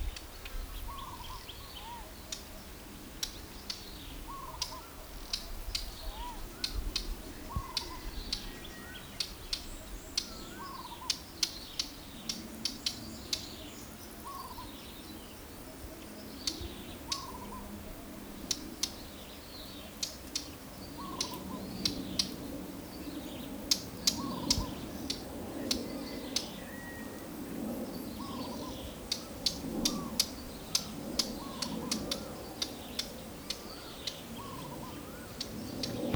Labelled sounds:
Thick-billed Warbler (Arundinax aedon)
- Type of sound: call